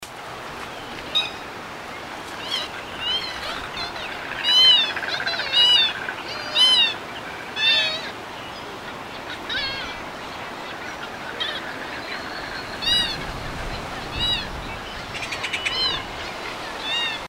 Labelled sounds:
Amerikapurpurhøne (Porphyrio martinicus)
- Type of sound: call
- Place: Wakodahatchee Wetlands, Palm Beach Co., Florida, United States
- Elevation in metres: 10
- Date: 2013-04-12 14:00
- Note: Two birds moving down some reed stalks into the bed